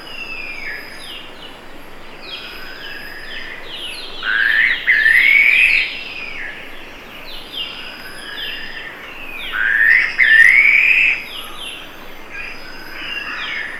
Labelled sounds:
Black-faced Pitta (Pitta anerythra)
- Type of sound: song